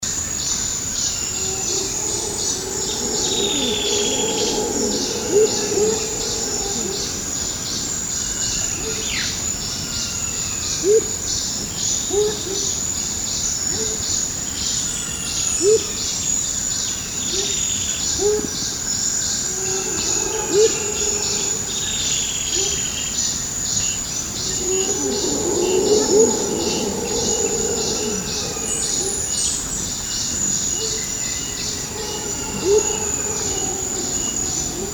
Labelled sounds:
Streak-headed Woodcreeper (Lepidocolaptes souleyetii)
- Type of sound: song
- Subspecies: esmeraldae
- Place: Manabí: Reserva Lalo Loor, stream, Ecuador
- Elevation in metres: 75
- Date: 2023-10-23 06:08